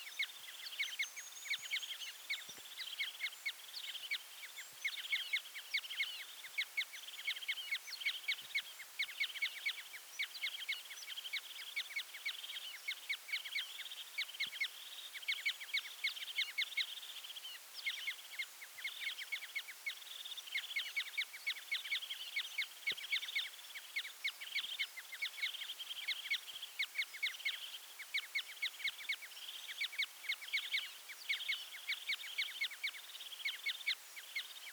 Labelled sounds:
Red Crossbill (Loxia curvirostra)